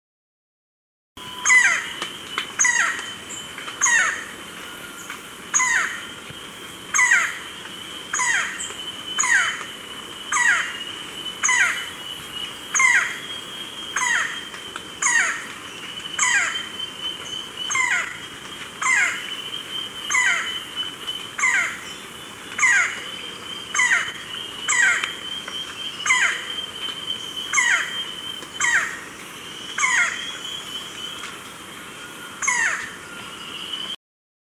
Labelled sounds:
Powerful Woodpecker (Campephilus pollens)
- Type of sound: call
- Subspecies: pollens
- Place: Napo: Cord. de los Guacamayos (1700-1800 m), Ecuador
- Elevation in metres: 1700
- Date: 1992-10-10 8:00